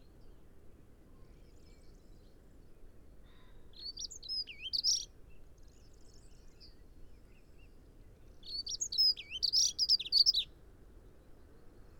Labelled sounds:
Dunnock (Prunella modularis)
- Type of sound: song